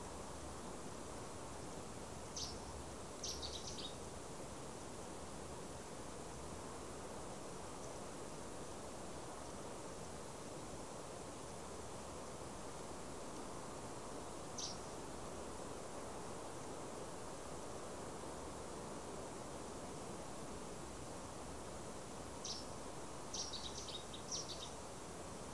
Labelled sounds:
Cetti's Warbler (Cettia cetti)
- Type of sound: song